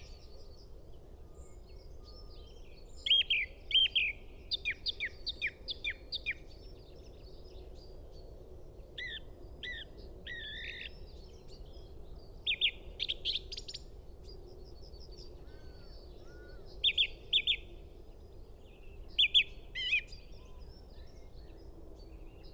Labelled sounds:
Song Thrush (Turdus philomelos)
- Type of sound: song